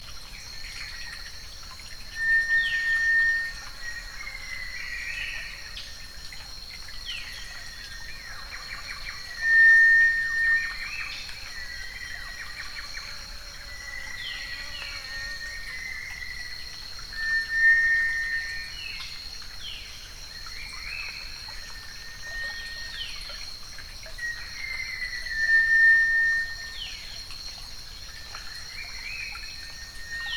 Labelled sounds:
Cinereous Tinamou (Crypturellus cinereus)
- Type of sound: song
- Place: Carajás, Salobo area, Pará, Brazil
- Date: 2005-01-14 08:45
- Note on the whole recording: ID certainty 100%. (Archiv. tape 354 side A track 5 seq. A)